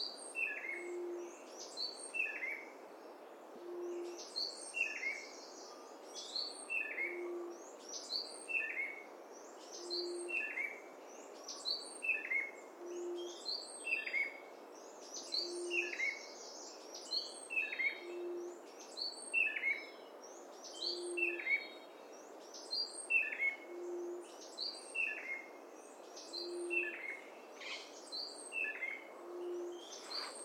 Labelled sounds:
White-throated Quail-Dove (Zentrygon frenata)
- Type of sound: song